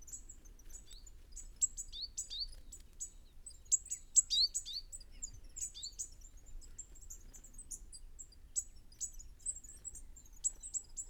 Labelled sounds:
Coal Tit (Periparus ater)